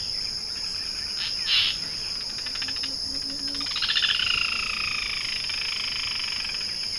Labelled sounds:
White-bellied Spinetail (Mazaria propinqua)
- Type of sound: song
- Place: Isla Riberalta, Beni, BO, Bolivia
- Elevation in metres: 150
- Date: 2005-11-14 05:47
- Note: track T426. Habitat: Tessaria (dense, young). Weather: Clear, humid. Perch height: 1m. Distance to observer: 5m. Id-ed by: Voice+Sight. Sex of main vocalizer: ?. Number vocalizing: 1